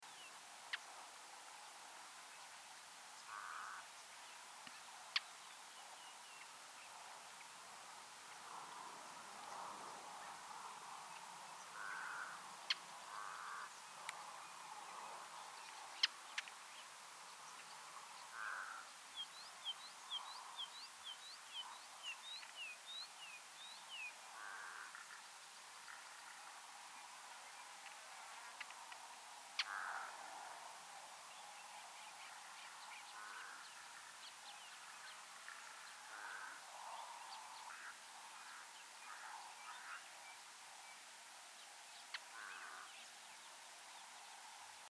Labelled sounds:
Lark-like Bunting (Emberiza impetuani)
- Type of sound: call
- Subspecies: impetuani
- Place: Red Sounds Country Lodge, Gamagara Local Municipality, Kalahari District Council, Northern Cape, South Africa
- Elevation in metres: 1400
- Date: 2019-10-27 07:04